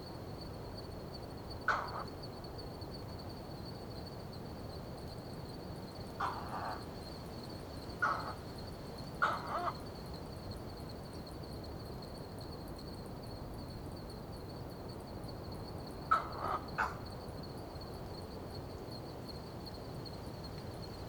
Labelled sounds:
Australian White Ibis (Threskiornis molucca)
- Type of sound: call